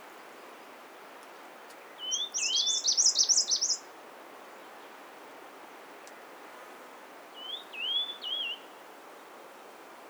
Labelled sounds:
Blyth's Leaf Warbler (Phylloscopus reguloides)
- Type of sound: song
- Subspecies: assamensis
- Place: Mt. Victoria summit, Myanmar
- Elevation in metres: 3050
- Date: 0202-03-07 11:20